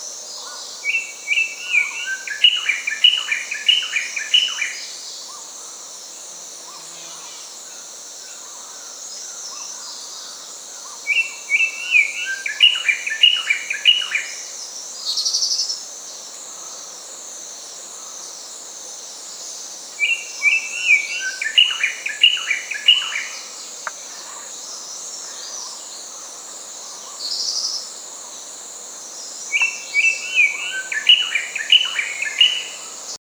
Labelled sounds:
Lesser Racket-tailed Drongo (Dicrurus remifer)